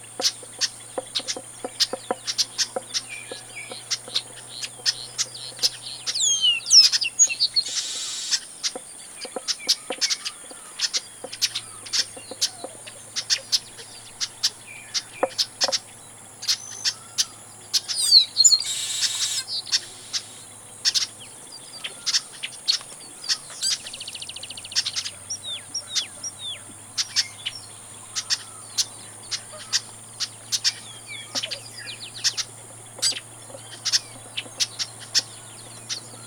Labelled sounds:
Chestnut-capped Blackbird (Chrysomus ruficapillus)
- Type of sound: canto